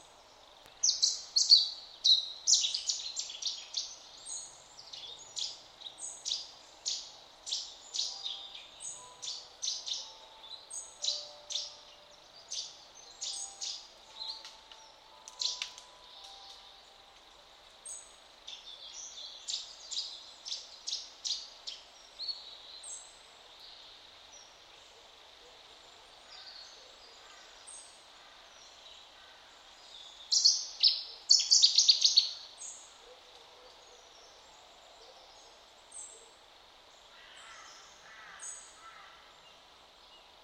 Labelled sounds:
Cetti's Warbler (Cettia cetti)
- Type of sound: song